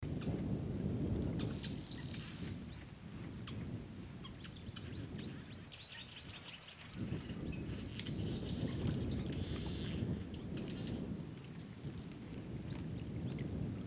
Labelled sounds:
Northern Brown-throated Weaver (Ploceus castanops)
- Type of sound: call, song
- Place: Mbamba Bay, Lake Victoria, Uganda
- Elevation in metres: 1133
- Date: 2010-07-05 13:35
- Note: near nests; location approximate